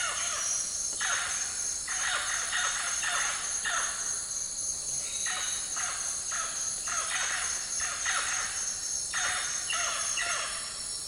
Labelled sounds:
Southern Mealy Amazon (Amazona farinosa)